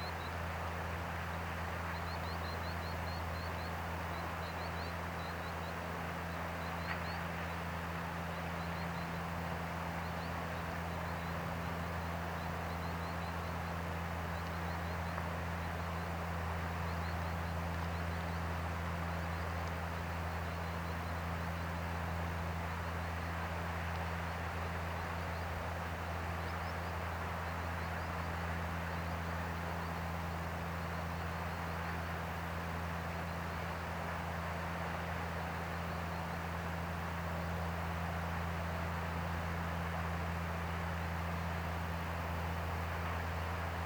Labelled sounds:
Common Sandpiper (Actitis hypoleucos)